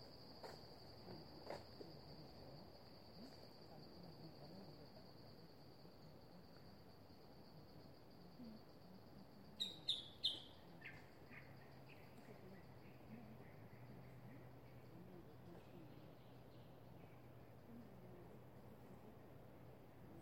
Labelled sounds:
Yellow-whiskered Greenbul (Eurillas latirostris)
- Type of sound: call